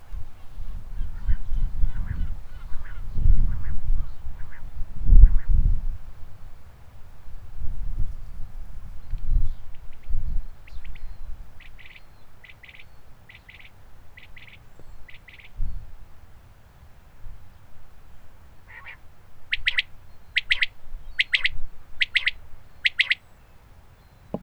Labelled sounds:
Common Quail (Coturnix coturnix)
- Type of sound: song